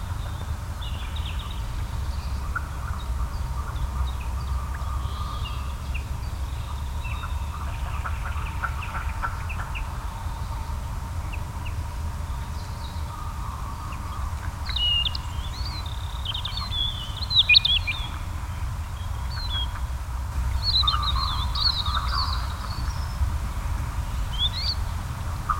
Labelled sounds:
Common Merganser (Mergus merganser)
- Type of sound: song